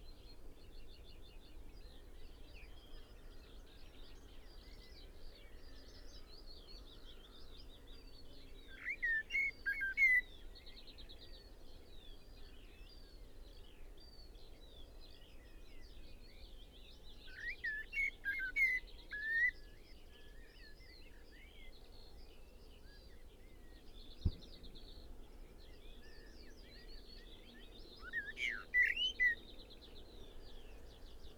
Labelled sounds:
Common Blackbird (Turdus merula)
- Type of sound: song